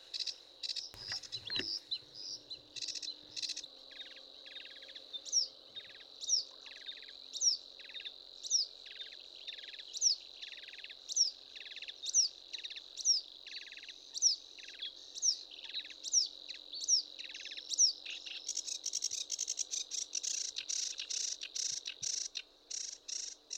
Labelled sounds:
Sedge Warbler (Acrocephalus schoenobaenus)